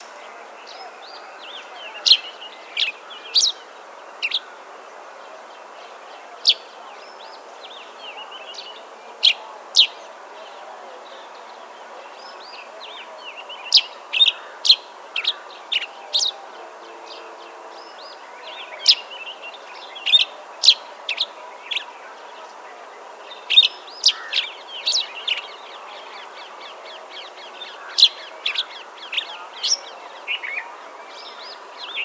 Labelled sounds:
Yellow-throated Sparrow (Gymnoris xanthocollis)
- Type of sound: call
- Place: Bharatpur (near Shreenagar Rural), Bharatpur Division, Rajasthan, India
- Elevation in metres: 180
- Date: 2023-02-20 08:30
- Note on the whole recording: A few birds in dry area on northern side, close to marshes and ponds, Keoladeo NP